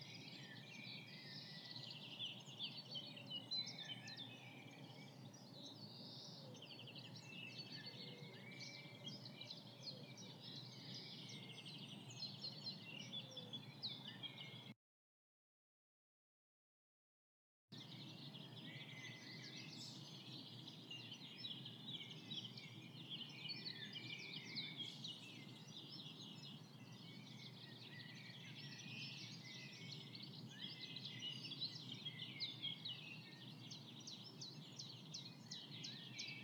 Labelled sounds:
Common Blackbird (Turdus merula)
- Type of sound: song